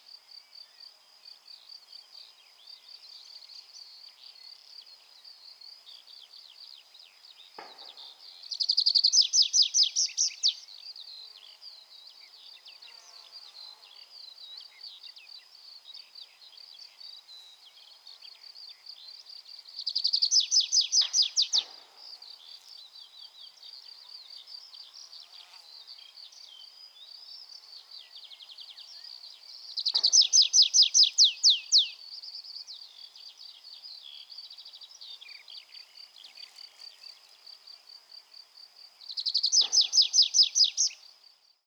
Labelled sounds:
Tree Pipit (Anthus trivialis)
- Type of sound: song